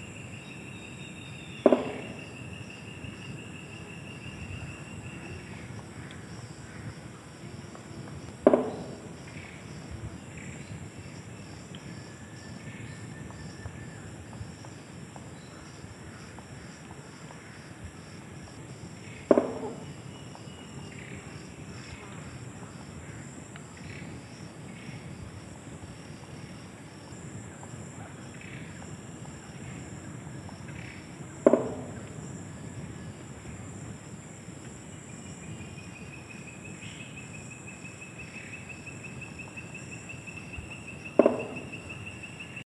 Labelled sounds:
Red-necked Woodpecker (Campephilus rubricollis)
- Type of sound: drumming